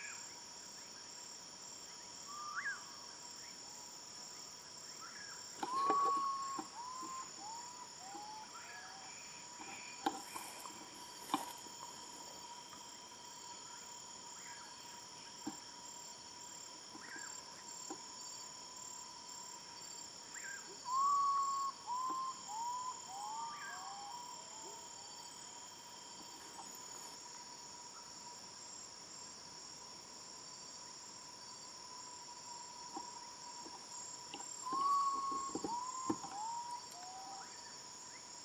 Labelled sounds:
Common Potoo (Nyctibius griseus)